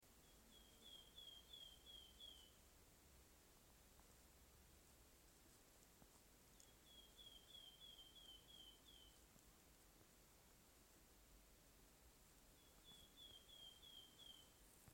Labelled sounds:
Willow Tit (Poecile montanus)
- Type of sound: song
- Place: Starnberg (near Gauting), Upper Bavaria, Bavaria, Germany
- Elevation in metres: 600
- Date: 2022-03-09 13:00